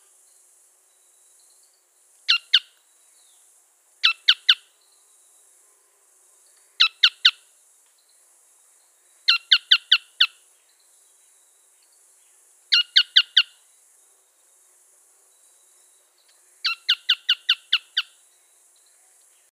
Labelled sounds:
Bolivian Tapaculo (Scytalopus bolivianus)
- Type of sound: call